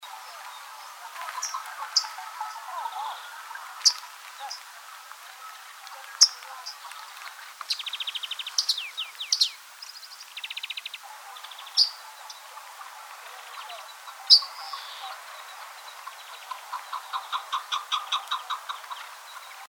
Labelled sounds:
Cretzschmar's Bunting (Emberiza caesia)
- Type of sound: call
- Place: Akamas Peninsula NP, Paphos, Cyprus
- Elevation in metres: 300
- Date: 2022-04-22 13:30